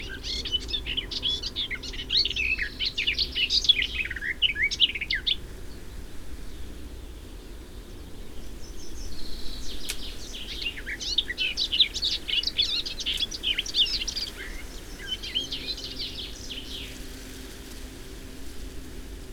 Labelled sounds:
Garden Warbler (Sylvia borin)
- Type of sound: song
- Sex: male
- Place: Ryedale District (near Helperthorpe), North Yorkshire, England, United Kingdom
- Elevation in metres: 80
- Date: 2012-06-05 08:51